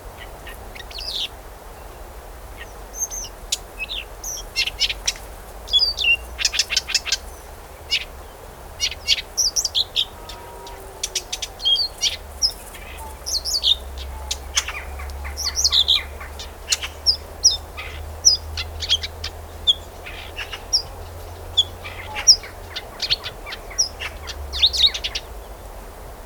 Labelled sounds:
Blyth's Reed Warbler (Acrocephalus dumetorum)
- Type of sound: song